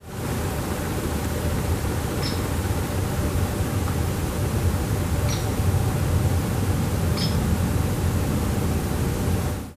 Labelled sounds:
Hairy Woodpecker (Leuconotopicus villosus)
- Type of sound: call
- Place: Wellington Lake, Wellington, Sumner County, Kansas, United States
- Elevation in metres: 360
- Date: 2019-03-22 15:30